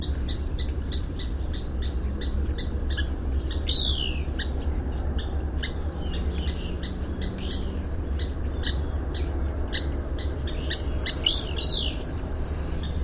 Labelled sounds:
Couch's Kingbird (Tyrannus couchii)
- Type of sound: call, song
- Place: Rancho Isla, Papantla, Veracruz, Mexico
- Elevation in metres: 180
- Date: 2017-01-22 07:30